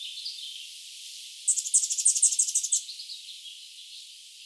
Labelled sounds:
Rufous Hummingbird (Selasphorus rufus)
- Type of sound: call
- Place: Glen Ellen, Sonoma County, California, United States
- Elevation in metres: 100
- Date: 2022-06-11 08:00